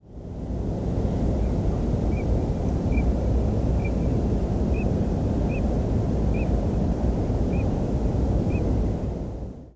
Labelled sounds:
Eurasian Teal (Anas crecca)
- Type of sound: nocturnal flight call, nocturnal flight call
- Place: Tarnos, Landes, Nouvelle-Aquitaine, France
- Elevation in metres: 40
- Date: 2020-03-26 04:30